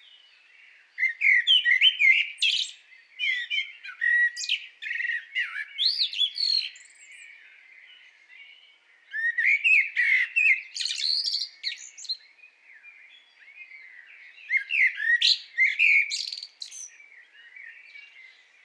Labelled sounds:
Common Blackbird (Turdus merula)
- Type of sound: song